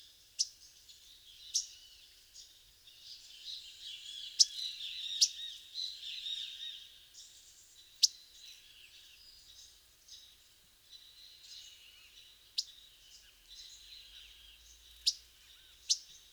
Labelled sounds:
Audubon's Warbler (Setophaga auduboni)
- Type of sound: call
- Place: MEX, Oax, oaxaca Jardin Botanico, Mexico
- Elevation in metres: 1600
- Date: 2020-12-27 06:30